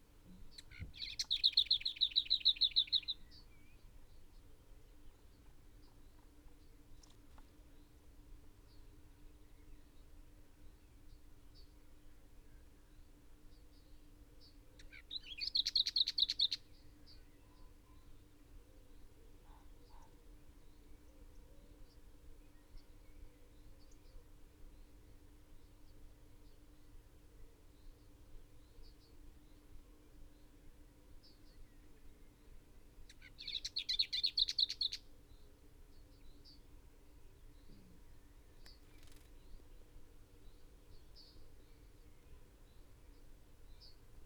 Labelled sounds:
Lesser Whitethroat (Curruca curruca)
- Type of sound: song